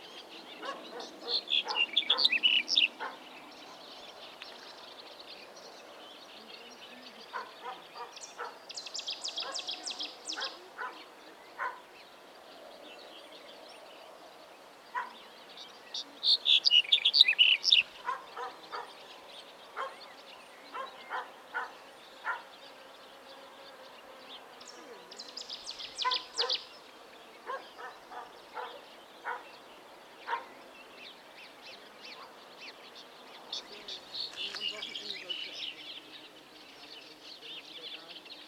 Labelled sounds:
Black-headed Bunting (Emberiza melanocephala)
- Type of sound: song